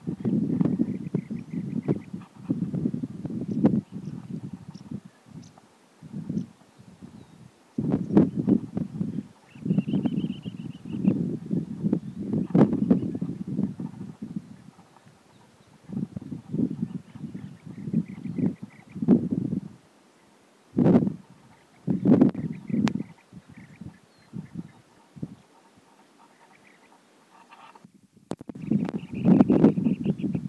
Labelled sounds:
Spike-heeled Lark (Chersomanes albofasciata)
- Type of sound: song
- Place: Potchefstroom, Southern DC, North West, South Africa
- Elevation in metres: 1500
- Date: 2018-09-24 09:00